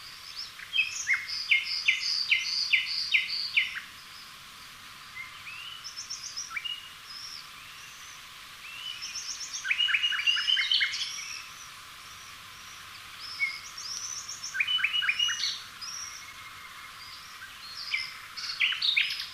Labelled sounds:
Common Nightingale (Luscinia megarhynchos)
- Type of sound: song